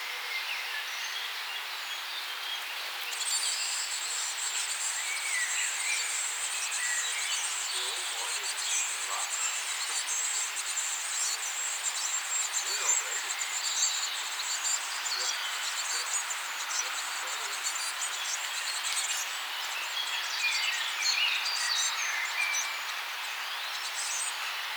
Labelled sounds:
Coal Tit (Periparus ater)
- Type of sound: begging call, call
- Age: adult, nestling
- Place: Gemeinde Schlins (near Schlins), Feldkirch, Vorarlberg, Austria
- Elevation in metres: 550
- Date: 2021-05-30 08:30
- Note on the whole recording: from unattended recording close to a nesting hole of a Coal Tit in a tree (Mirabellenbaum) in our garden, at forest edge, beginning from (0:26) alarm call of Blackcap and soon afterwards from adult Coal Tit